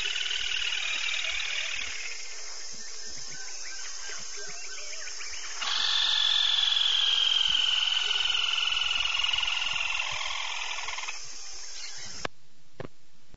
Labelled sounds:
Rufous-sided Crake (Laterallus melanophaius)
- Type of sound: song